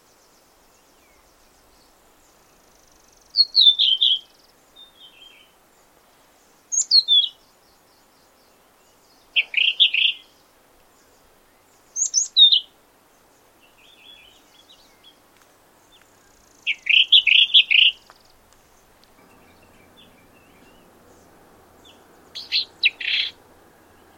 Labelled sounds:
Firethroat (Calliope pectardens)
- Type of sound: song